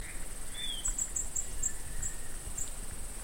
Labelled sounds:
African Shrike-flycatcher (Megabyas flammulatus)
- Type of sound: flight call
- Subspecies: flammulatus
- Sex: female
- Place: Parc National de la Forêt de Taï, Ivory Coast
- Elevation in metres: 130
- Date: 2015-03-04 13:00
- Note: On Mount Niénoukoué